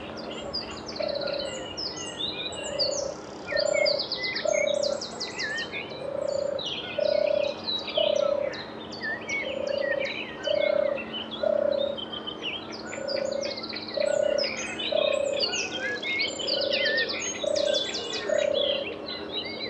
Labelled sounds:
European Turtle Dove (Streptopelia turtur)
- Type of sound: song
- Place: Kalmthout, Antwerpen, Vlaanderen, Belgium
- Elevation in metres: 10
- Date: 2020-05-10 00:00